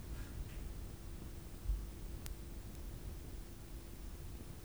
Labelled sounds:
Erimanthos Bright Bush-cricket (Poecilimon erimanthos)
- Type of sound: calling song
- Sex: male
- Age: adult
- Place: Akhaia, Kalentzi at Erymanthos, Greece
- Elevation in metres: 900
- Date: 1986-07-17
- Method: studio recording
- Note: Filename: poer8602_125.wav; light: position-detection lamp; tape no.: R86-4